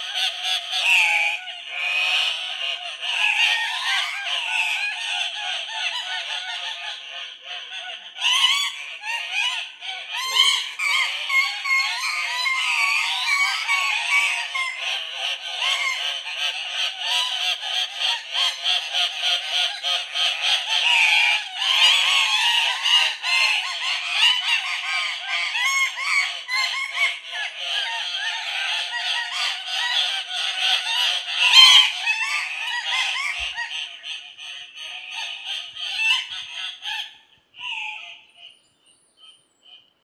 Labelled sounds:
Andean Cock-of-the-rock (Rupicola peruvianus)